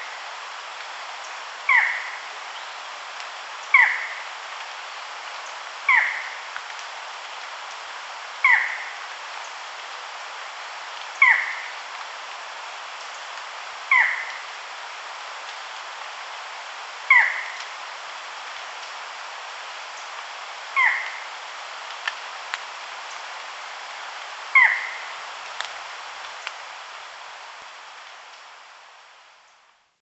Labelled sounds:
Barred Forest Falcon (Micrastur ruficollis)
- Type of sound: song